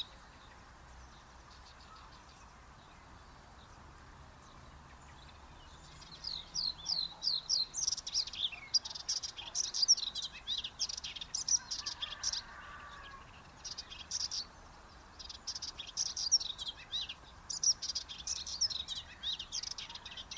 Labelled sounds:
Melodious Warbler (Hippolais polyglotta)
- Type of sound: song